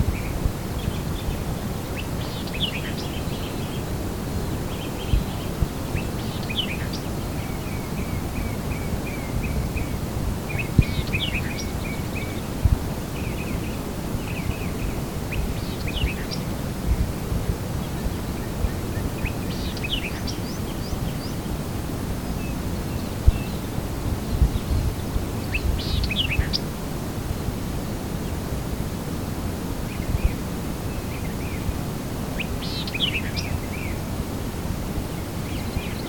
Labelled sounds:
White-eyed Vireo (Vireo griseus)
- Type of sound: song